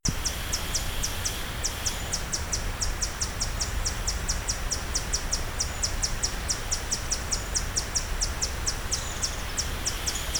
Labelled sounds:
Rufous-tailed Hummingbird (Amazilia tzacatl)
- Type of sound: song
- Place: Torti, San Francisco Nature Reserve, Panama
- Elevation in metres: 320
- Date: 2017-05-14 08:08
- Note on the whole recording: ID 90%. The hummingbird was perched facing away from me in dark, dense vegetation, so I never got a good look at it. The size of the bird, its bill, and back colors (in poor light) looked like either a Snowy-bellied Hummingbird or Rufous-tailed Hummingbird. Song had none of the nasal quality of Snowy-bellied, and is (to me) identical to the Rufous-tailed in XC47068. Recording was normalized to -6 dB